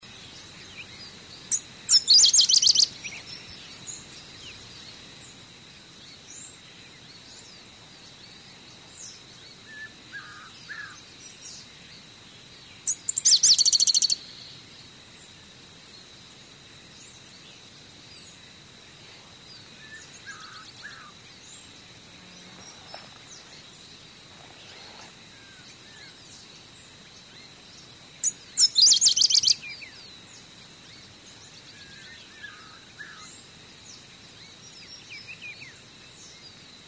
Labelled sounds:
Pale-headed Brushfinch (Atlapetes pallidiceps)
- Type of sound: song
- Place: Azuay: upper Yunguilla Valley, Ecuador
- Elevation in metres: 1700
- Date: 2001-03-24 06:39